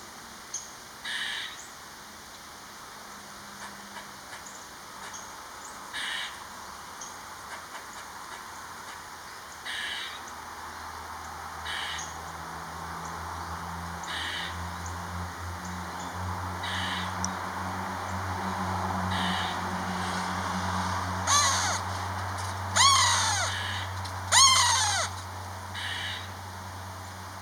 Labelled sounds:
Cooper's Hawk (Accipiter cooperii)
- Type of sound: call